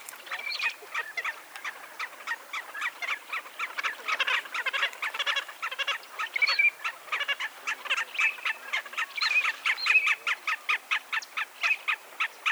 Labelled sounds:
Yellow-billed Teal (Anas flavirostris)